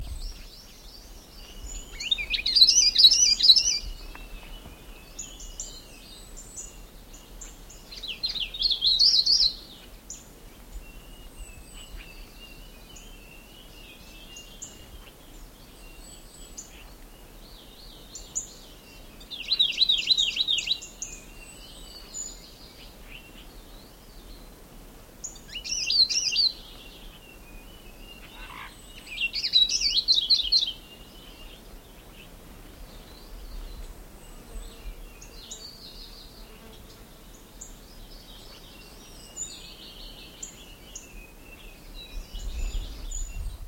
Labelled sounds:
Lompobattang Leaf Warbler (Phylloscopus sarasinorum)
- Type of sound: song
- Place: Sulawesi; Lore Lindu NP, above Anaso, Indonesia
- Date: 2000-04-04
- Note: Previously published on AVoCet as AV5434. Certainty: 100%. ID determined by: not specifically indicated; recordist normally sees birds recorded and indicates if any question. GPS: Xeno-canto